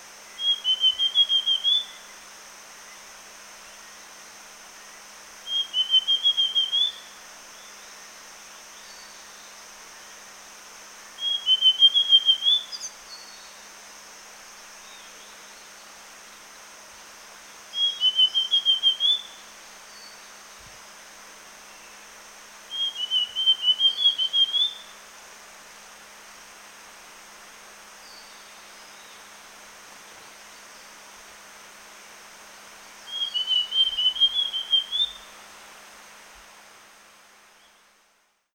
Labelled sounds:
Pale Blue Flycatcher (Cyornis unicolor)
- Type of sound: song